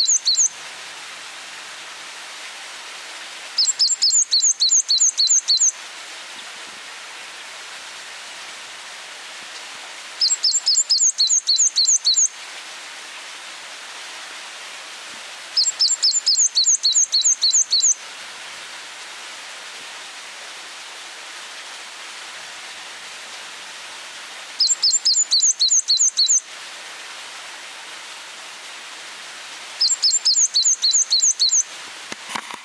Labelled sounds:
Coal Tit (Periparus ater)